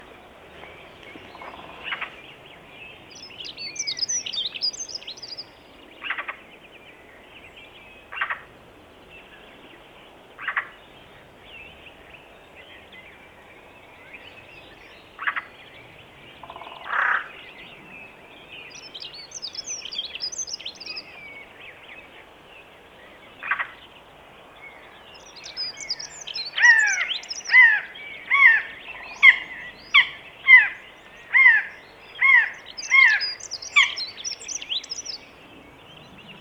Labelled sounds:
Eurasian Jay (Garrulus glandarius)
- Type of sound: imitation, song
- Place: Kålsö NR, Mörkö, Stockholms län, Sweden
- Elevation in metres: 0
- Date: 2017-04-23 08:00
- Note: Mimicking Magpie (Pica pica), Sea eagle (Haliaeetus albicilla), Buzzard (Buteo buteo). Lots of Sea eagles in the vicinity. Song thrushes in the area also mimicked the Sea eagles (XC366339)